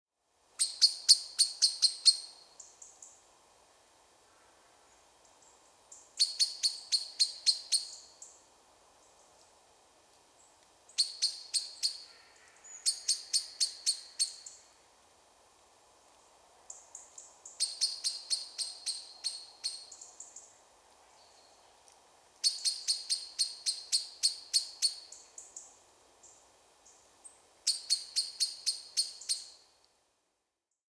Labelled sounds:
Common Blackbird (Turdus merula)
- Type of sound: call
- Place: Souvigny-de-Touraine, Indre-et-Loire, Centre-Val de Loire, France
- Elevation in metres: 130
- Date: 2022-12-27 12:00